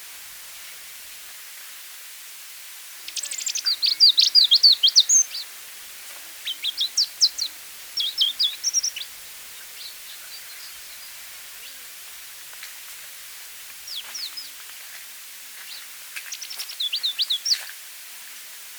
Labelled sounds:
Pallas's Leaf Warbler (Phylloscopus proregulus)
- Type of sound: song